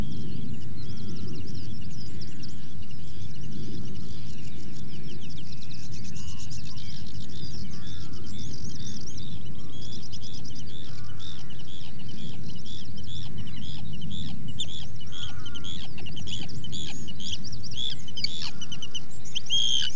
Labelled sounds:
Arctic Tern (Sterna paradisaea)
- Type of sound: flight call
- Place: Carne, Wexford, County Wexford, Ireland
- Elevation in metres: 0
- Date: 2022-05-07 07:30